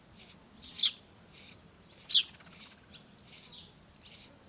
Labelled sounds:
Eurasian Tree Sparrow (Passer montanus)
- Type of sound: call
- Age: adult, nestling
- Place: Gmina Krzemieniewo (near Bojanice), leszczyński, Wielkopolskie, Poland
- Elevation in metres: 100
- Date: 2022-07-22 08:05
- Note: Small orchard in a small village. Nestlings in a nest box placed on a birch. During feeding by adult bird. Left recorder Zoom H5+Sennheiser MKE 600. No edit. The same birds as on XC741691, XC741692, XC741693